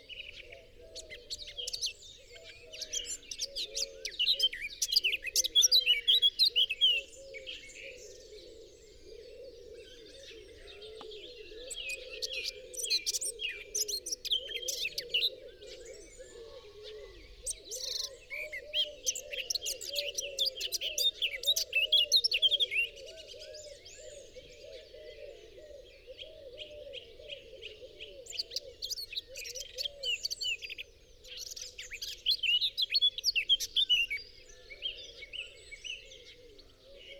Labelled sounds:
Eurasian Blackcap (Sylvia atricapilla)
- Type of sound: song